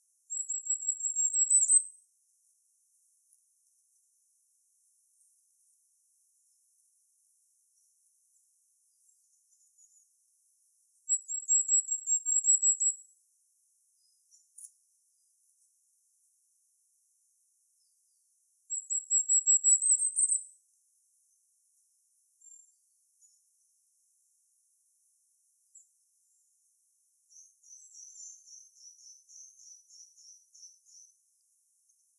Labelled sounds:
Common Firecrest (Regulus ignicapilla)